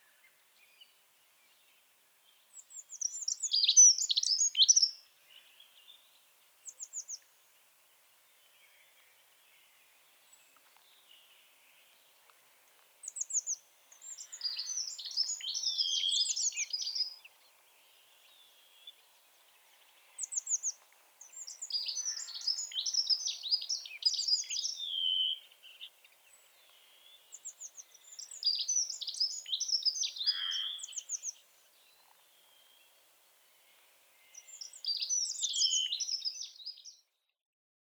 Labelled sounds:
Dunnock (Prunella modularis)
- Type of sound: song